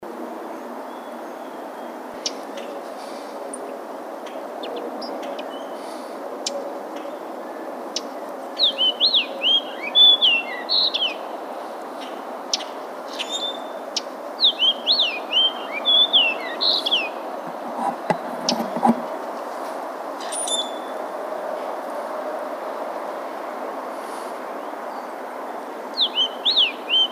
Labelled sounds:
Red Fox Sparrow (Passerella iliaca)
- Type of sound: call, song
- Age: adult
- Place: Ellery, Sunnyside Marsh Preserve, Chautauqua County, New York, United States
- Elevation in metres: 400
- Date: 2022-03-30 11:00
- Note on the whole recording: Normalized to -3db. High Pass filter at 250Hz & Noise Reduction Used. Background Species: Traffic Noise from SR 430. White-breasted Nuthatch, American Robin Habitat: Shrub Swamp, mostly Silky Dogwood thicket with wet drainage ditch nearby